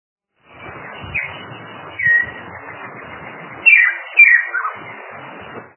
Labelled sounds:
Rosy Thrush-tanager (Rhodinocichla rosea)
- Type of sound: song
- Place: cordoncillo de volcan de Puntarenas, Costa Rica
- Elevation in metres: 750
- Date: 2016-04-17 07:00